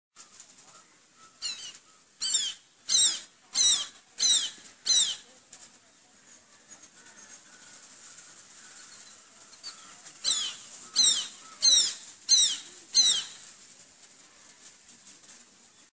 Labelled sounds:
Shikra (Accipiter badius)
- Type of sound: call
- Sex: female
- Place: Chinnalapatti, Dindigul, Tamil Nadu, India
- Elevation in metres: 320
- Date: 2014-03-26 17:30
- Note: Recording not modified significantly. Dry vegetation. The bird was sitting about 10 feet from its nest. The nest was on a neem tree at 40 ft high. Could not make out whether there were eggs or chicks